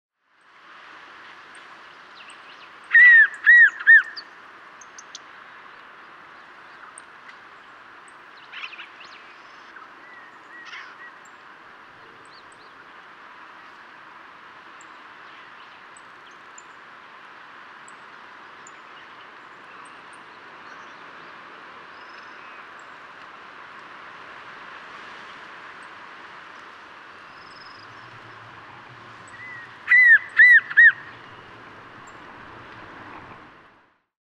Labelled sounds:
Chaco Puffbird (Nystalus striatipectus)
- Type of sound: song
- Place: Taco Pozo, Chaco, Argentina
- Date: 2013-10-22 09:00